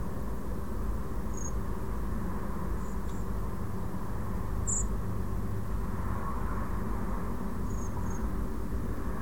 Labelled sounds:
Common Blackbird (Turdus merula)
- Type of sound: flight call, nocturnal flight call
- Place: Great Britain (near Hunmanby), North Yorkshire, England, United Kingdom
- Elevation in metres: 60
- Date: 2020-11-28 05:30